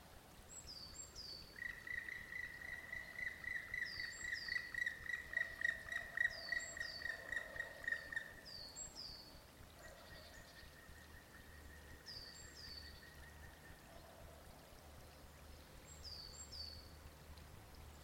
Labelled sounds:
Black Woodpecker (Dryocopus martius)
- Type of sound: flight call, song
- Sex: female, male
- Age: adult
- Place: Gmina Brzyska (near Brzyska), jasielski, Województwo podkarpackie, Poland
- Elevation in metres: 270
- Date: 2018-03-07 11:00